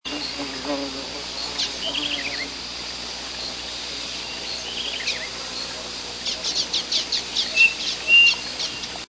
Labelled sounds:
Common Waxbill (Estrilda astrild)
- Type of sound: call
- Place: Usina Trapiche, Mata Ciliar, Sirinhaém, Pernambuco, Brazil
- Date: 2007-02-25